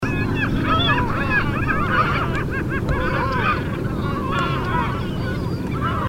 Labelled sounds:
Caspian Gull (Larus cachinnans)
- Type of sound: call
- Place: Jamnagar, Gujarat, India
- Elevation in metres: 0
- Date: 2013-02-13 11:00